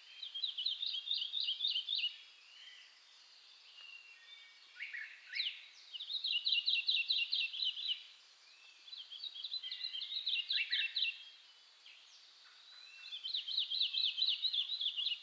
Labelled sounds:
Painted Whitestart (Myioborus pictus)
- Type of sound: dawn song